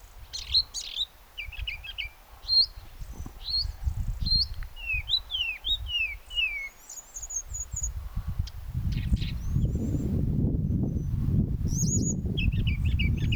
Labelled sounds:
Kalahari Scrub Robin (Cercotrichas paena)